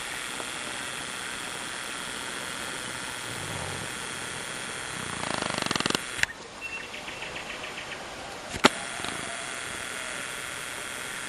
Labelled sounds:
Thrush Nightingale (Luscinia luscinia)
- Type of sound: song